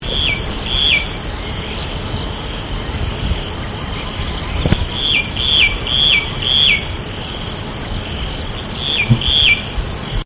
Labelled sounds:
Javan Bush Warbler (Locustella montis)
- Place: Mt Merapi, Java, Indonesia
- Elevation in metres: 1325
- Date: 1995-11-15 5:20
- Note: Often considered a seperate species, Javan Bush-warbler